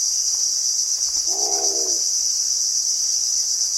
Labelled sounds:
Grey Imperial Pigeon (Ducula pickeringii)
- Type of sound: call
- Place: Mantanani Resort, Pulau Mantanani Besar, Sabah, Borneo, Malaysia
- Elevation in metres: 20
- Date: 2013-08-27 08:30